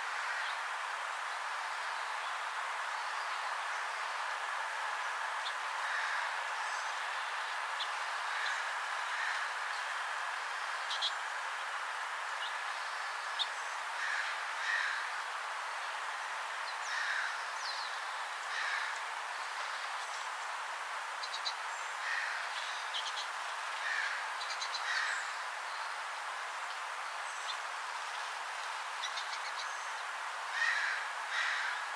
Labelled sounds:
Lesser Goldfinch (Spinus psaltria)
- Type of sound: call